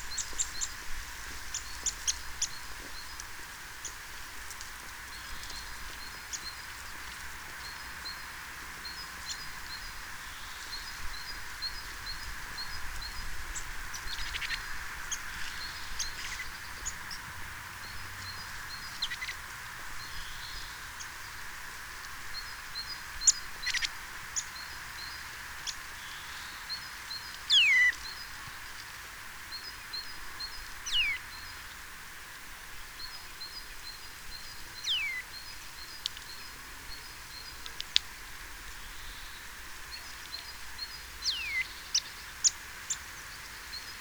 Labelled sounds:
Eurasian Nuthatch (Sitta europaea)
- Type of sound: song